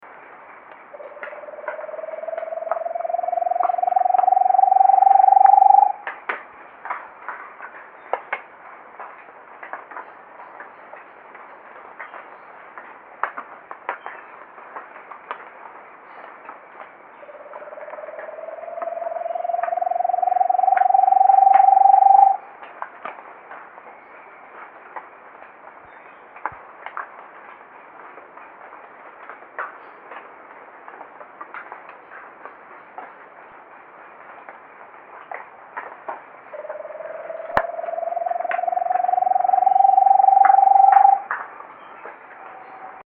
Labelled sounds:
Great Antpitta (Grallaria excelsa)
- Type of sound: song
- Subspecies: excelsa
- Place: Yacambu NP, Lara, Venezuela
- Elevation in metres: 1500
- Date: 2009-02-20